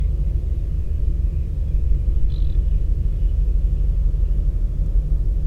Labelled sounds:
Baillon's Crake (Zapornia pusilla)
- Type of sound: nocturnal flight call
- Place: Devesa de L'Albufera, Valencia, Spain
- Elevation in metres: 0
- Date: 2022-05-30 03:30